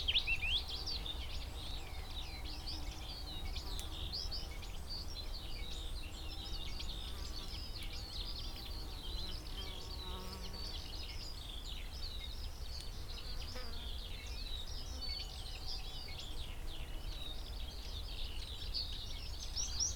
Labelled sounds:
Willow Warbler (Phylloscopus trochilus)
- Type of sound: song